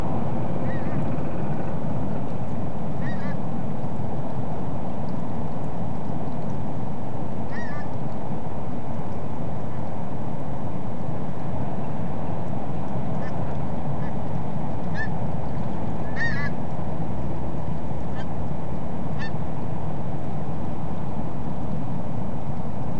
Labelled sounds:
Pink-footed Goose (Anser brachyrhynchus)
- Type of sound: nocturnal flight call
- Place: Ballyvoge, Cork, County Cork, Ireland
- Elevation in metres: 50
- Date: 2021-10-06 03:00